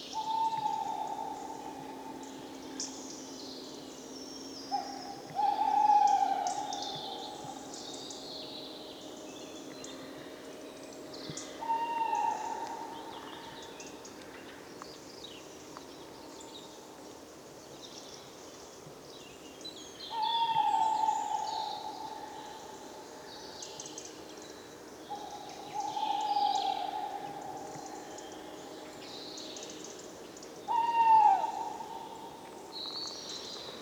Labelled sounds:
Tawny Owl (Strix aluco)
- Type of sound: song